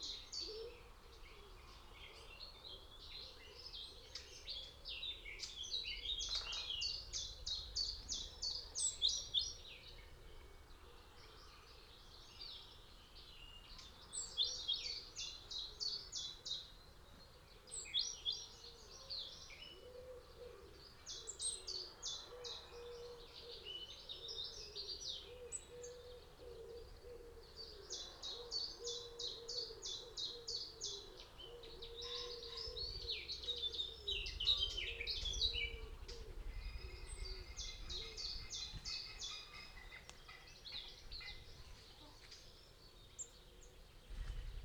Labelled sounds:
Common Chiffchaff (Phylloscopus collybita)
- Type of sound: song